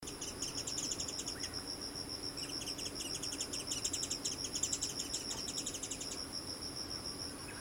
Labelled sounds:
Warbling White-eye (Zosterops japonicus)
- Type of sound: call
- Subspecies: loochooensis
- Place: Kin, Okinawa, Japan
- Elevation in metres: 10
- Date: 2014-09-01 07:00
- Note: Exact Location